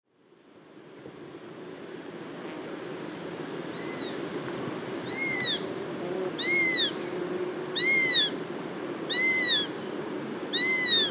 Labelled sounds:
Eurasian Sparrowhawk (Accipiter nisus)
- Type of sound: call
- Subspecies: granti
- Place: Nogueira, Parque Natural do Ribeiro Frio, Madeira, Portugal
- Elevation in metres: 520
- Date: 2011-09-03
- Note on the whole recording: Bird calling from hillside in wet laurel forest. Sparrowhawk seen earlier on but not seen when recording was made. Recording equipment: 2x Sennheiser MKH 20 in Crown SASS housing, Sound devices 702